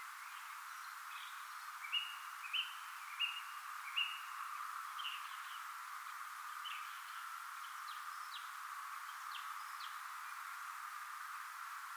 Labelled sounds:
Song Thrush (Turdus philomelos)
- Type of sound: song